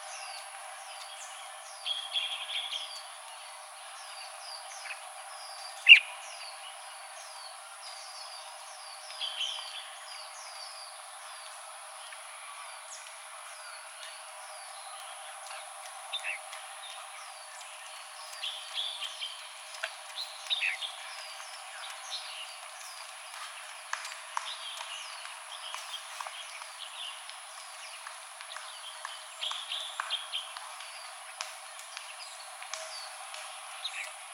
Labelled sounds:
Red-whiskered Bulbul (Pycnonotus jocosus)
- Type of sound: call